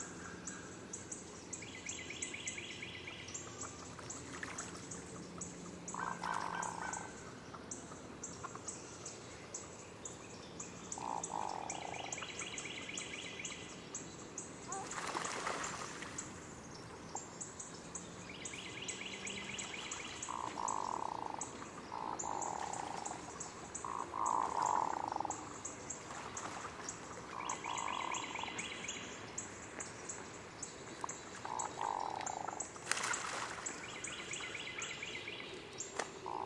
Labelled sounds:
Hooded Merganser (Lophodytes cucullatus)
- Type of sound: call